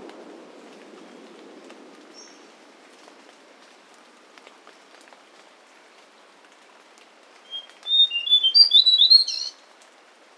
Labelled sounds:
Lesser Shortwing (Brachypteryx leucophris)
- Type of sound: song